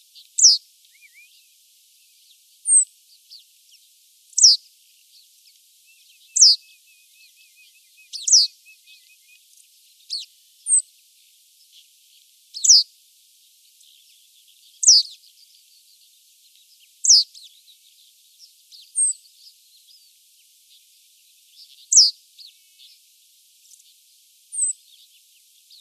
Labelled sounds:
Pallas's Reed Bunting (Emberiza pallasi)
- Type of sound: alarm call, call
- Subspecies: lydiae
- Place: Erkhee Nuur, Mongolia
- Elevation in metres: 834
- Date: 2010-08-01 17:00
- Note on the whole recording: Very rare recording! Ssp. lydiae (Mongolian Bunting) is a potential split